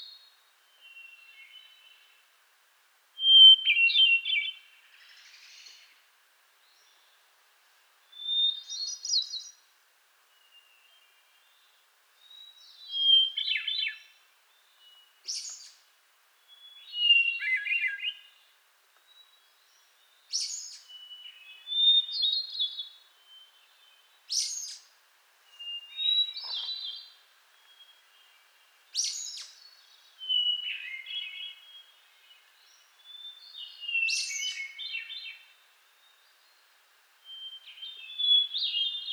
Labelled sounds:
Hermit Thrush (Catharus guttatus)